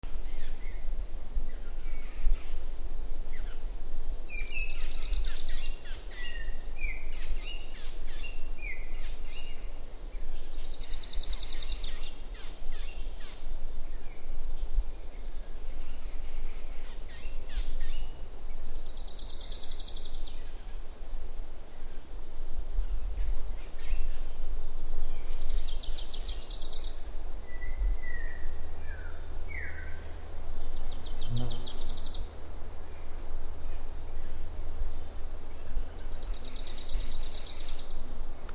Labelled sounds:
Yellow-backed Oriole (Icterus chrysater)
- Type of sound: call, song
- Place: Lagos de Montebello, Chiapas, Mexico
- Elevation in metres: 1500
- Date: 2007-06-15 11:30